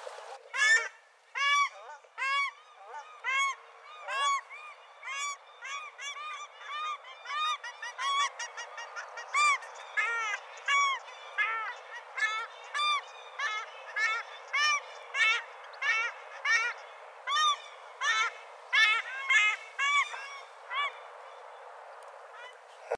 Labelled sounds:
Paradise Shelduck (Tadorna variegata)
- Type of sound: call